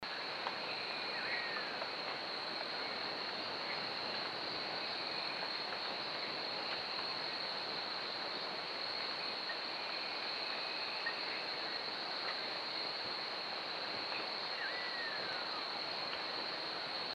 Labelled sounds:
Great Eared Nightjar (Lyncornis macrotis)
- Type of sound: song
- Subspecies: macrotis
- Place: New Bataan, Compostela Valley, Davao Region, Philippines
- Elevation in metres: 1100
- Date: 2020-02-14 05:10